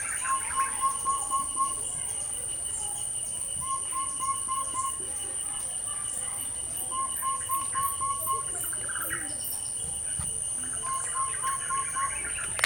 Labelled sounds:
White-spotted Flufftail (Sarothrura pulchra)
- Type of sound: song